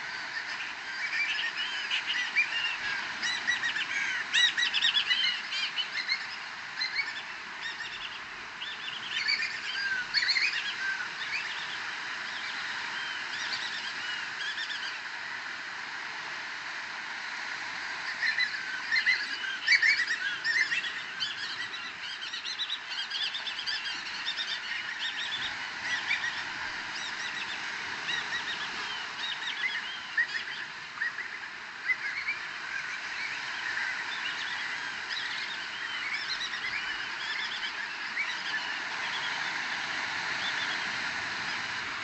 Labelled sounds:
Barolo Shearwater (Puffinus baroli)